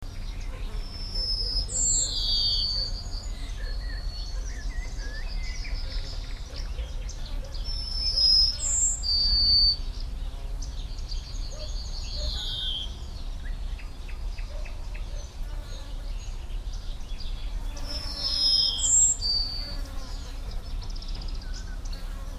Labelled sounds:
Yellowhammer (Emberiza citrinella)
- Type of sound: song
- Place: Ryszewo, Pyrzyce County, West Pomerania, Poland
- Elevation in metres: 20
- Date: 2014-06-11 10:00